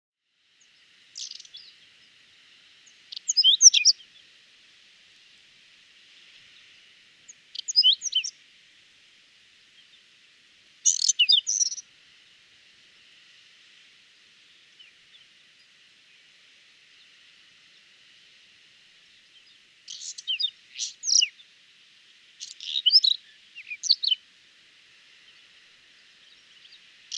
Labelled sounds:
Whinchat (Saxicola rubetra)
- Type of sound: song
- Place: Le Monêtier-les-Bains, Hautes-Alpes, Provence-Alpes-Côte d'Azur, France
- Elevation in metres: 2100
- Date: 2011-05-19